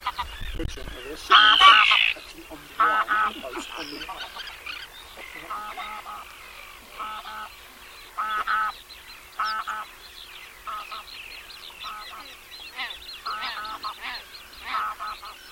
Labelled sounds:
Greylag Goose (Anser anser)
- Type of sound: flight call
- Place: Koko Nur, QingHai Lake, Qinghai province, China
- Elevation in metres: 3200
- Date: 2014-07-02 09:00